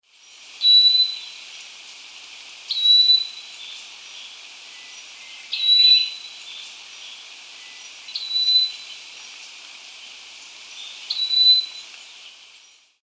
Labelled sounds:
Chestnut-breasted Chlorophonia (Chlorophonia pyrrhophrys)
- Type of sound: call
- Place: Napo: 'Cabañas San Isidro', 1-2 km SW Cosanga, Ecuador
- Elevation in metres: 1940